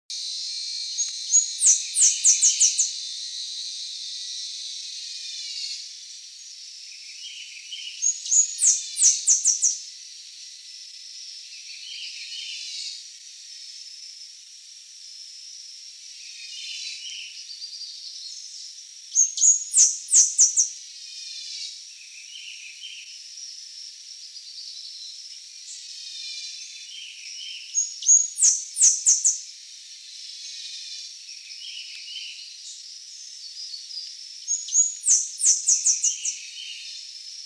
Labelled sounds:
Saffron-billed Sparrow (Arremon flavirostris)
- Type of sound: song
- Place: Parque Estadual Mata São Francisco, Cornélio Procópio, PR, Brazil
- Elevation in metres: 520
- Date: 2008-04-11